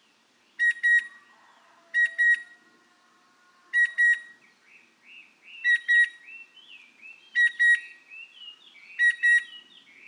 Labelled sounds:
Chestnut-winged Cuckoo (Clamator coromandus)